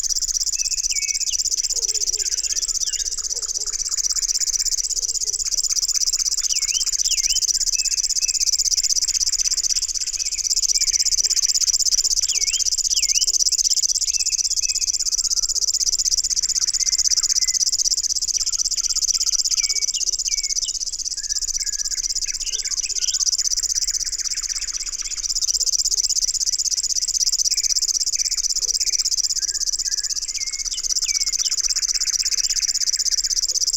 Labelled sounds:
River Warbler (Locustella fluviatilis)
- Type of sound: song